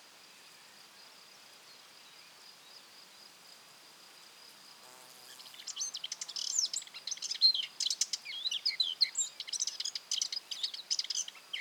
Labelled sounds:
Eastern Subalpine Warbler (Curruca cantillans)